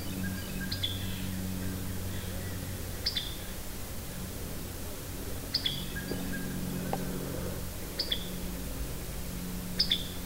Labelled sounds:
Summer Tanager (Piranga rubra)
- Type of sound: call